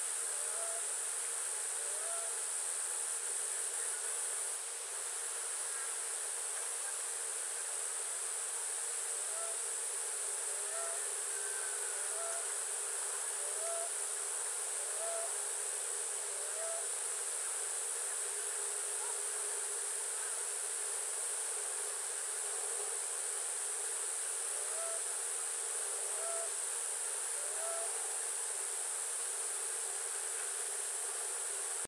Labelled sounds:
Common Ground Dove (Columbina passerina)
- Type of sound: song